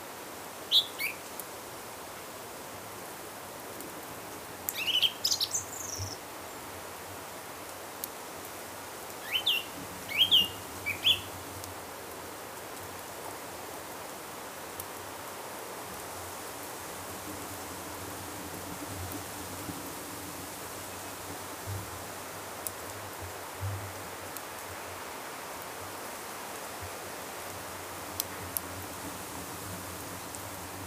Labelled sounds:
Song Thrush (Turdus philomelos)
- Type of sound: song